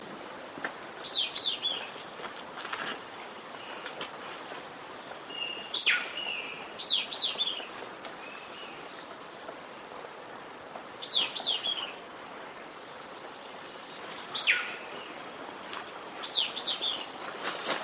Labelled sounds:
Grey-breasted Flycatcher (Lathrotriccus griseipectus)
- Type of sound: song
- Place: Rio Palenque, Patricia Pilar, Pichincha, Ecuador
- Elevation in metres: 200
- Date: 2010-09-17 7:30